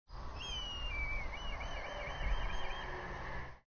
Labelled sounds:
Red Kite (Milvus milvus)
- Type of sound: call
- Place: Neustadt/Dosse, Brandenburg, Germany
- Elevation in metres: 30
- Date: 2009-09-14 07:45
- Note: Sitting on an alley tree